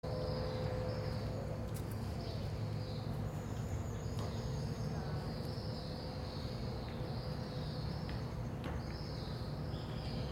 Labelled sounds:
Antillean Palm Swift (Tachornis phoenicobia)
- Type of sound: flight call
- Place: Puerto Plata, Dominican Republic
- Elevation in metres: 60
- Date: 2015-01-21 06:30